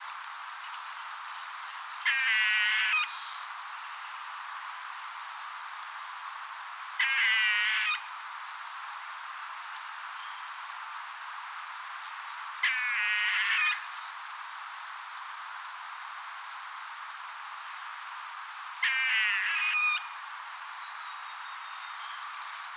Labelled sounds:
Anna's Hummingbird (Calypte anna)
- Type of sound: song
- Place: 2310 North Wygant Street, North Portland, Multnomah County, Oregon, United States
- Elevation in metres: 60
- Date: 2020-04-17 07:01